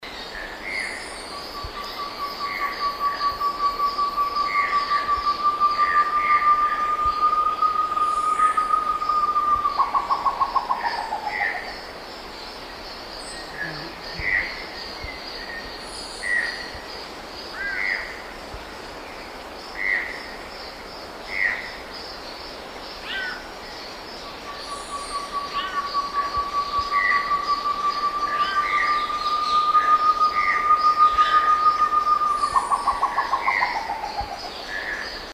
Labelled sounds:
Short-tailed Antthrush (Chamaeza campanisona)
- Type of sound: song
- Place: Reserva Ecológica de Guapiaçu, RJ, Brazil
- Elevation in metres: 120
- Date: 2008-08-26 16:00